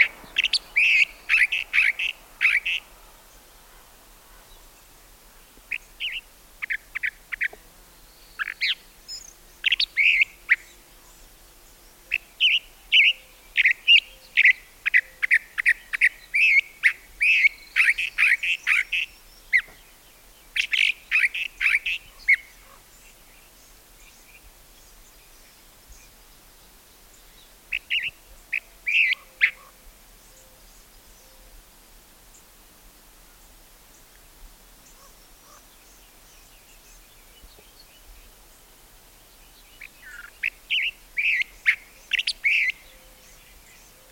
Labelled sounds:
California Thrasher (Toxostoma redivivum)
- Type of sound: song
- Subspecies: sonomae
- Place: Lake Berryessa Monticello Dam, Napa County, California, United States
- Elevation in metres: 150
- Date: 2017-03-19 08:30